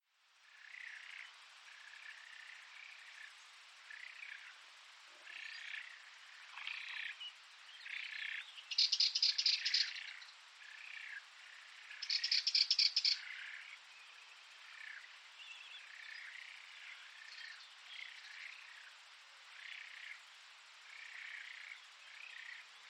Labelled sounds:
Eurasian Spoonbill (Platalea leucorodia)
- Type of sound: begging call
- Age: juvenile
- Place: Montargil, Ponte de Sor, Portalegre, Portugal
- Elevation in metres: 80
- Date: 2021-07-09 09:30
- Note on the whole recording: Flying juvenile begging to be fed